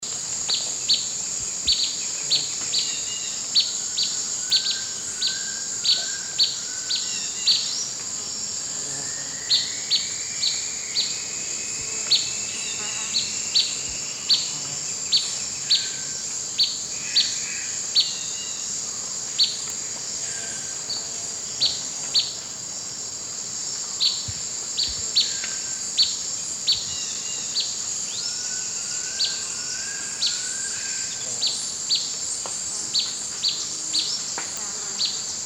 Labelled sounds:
Blackish Pewee (Contopus nigrescens)
- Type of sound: call
- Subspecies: nigrescens
- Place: Pastaza: Churunalpi, 5 km N Canelos, Ecuador
- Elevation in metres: 600
- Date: 1996-09-10 17:45